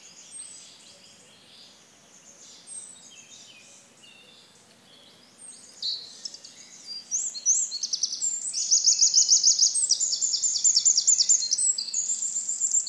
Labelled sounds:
Eurasian Wren (Troglodytes troglodytes)
- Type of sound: song